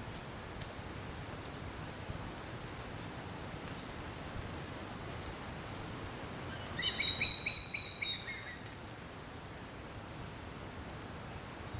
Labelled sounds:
Common Black Hawk (Buteogallus anthracinus)
- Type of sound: Call